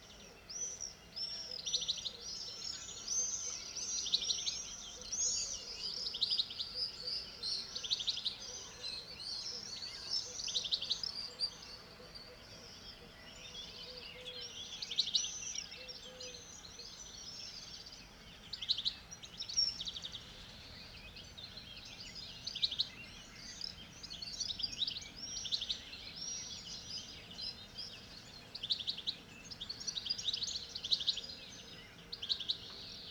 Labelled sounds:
Common Swift (Apus apus)
- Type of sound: flight call